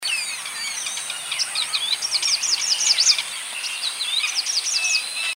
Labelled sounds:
Grey-breasted Prinia (Prinia hodgsonii)
- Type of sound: song
- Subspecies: erro
- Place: Kaeng Krachan National Park Head Quarters, Phetchaburi, Thailand
- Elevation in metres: 100
- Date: 2012-01-26
- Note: at least two birds moving through lakeside vegetation